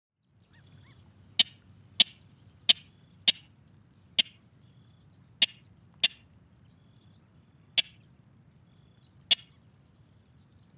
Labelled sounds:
Ridgway's Rail (Rallus obsoletus)
- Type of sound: call
- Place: Tijuana Slough NWR, trail from south end of 5th street, Imperial Beach, California, United States
- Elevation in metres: 0
- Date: 2021-04-03 07:53
- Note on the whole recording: calling while slowly walking in the open along the edge of the marsh, close range (4 meters) during recording